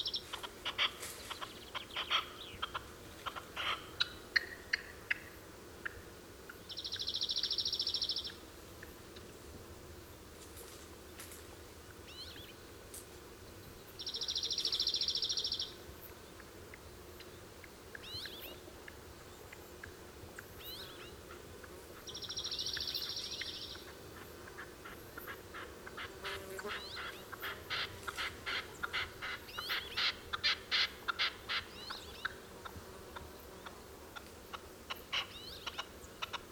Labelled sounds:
Red-legged Partridge (Alectoris rufa)
- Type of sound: song